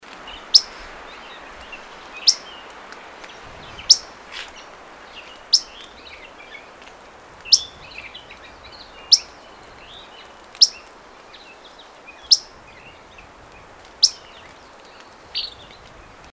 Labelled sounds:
Least Flycatcher (Empidonax minimus)
- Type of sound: call
- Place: Clingman's Dome, Great Smoky Mountains National Park, North Carolina, United States
- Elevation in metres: 2000
- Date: 2013-06-01 07:00
- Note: Bird sitting in stunted birch and mixed fir